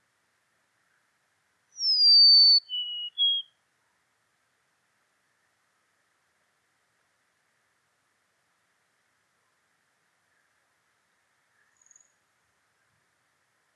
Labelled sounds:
Golden-crowned Sparrow (Zonotrichia atricapilla)
- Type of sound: song